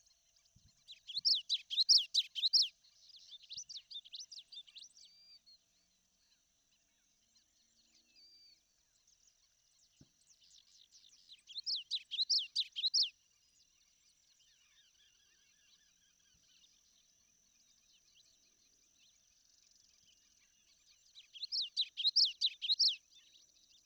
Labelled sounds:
Common Yellowthroat (Geothlypis trichas)
- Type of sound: song